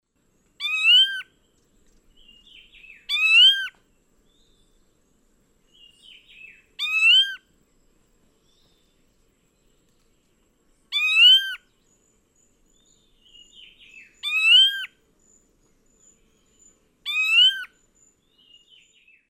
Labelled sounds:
Ecuadorian Thrush (Turdus maculirostris)
- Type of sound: call
- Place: Guayas: La Rinconada, Ecuador
- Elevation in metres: 170